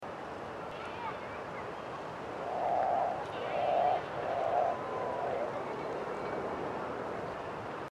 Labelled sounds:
Verreaux's Coua (Coua verreauxi)
- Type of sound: call
- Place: La Table, Toliara, Madagascar
- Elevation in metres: 140
- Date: 2019-08-05